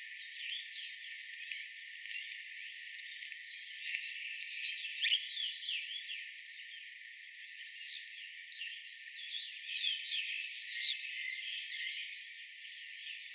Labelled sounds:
Common Swift (Apus apus)
- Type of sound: flight call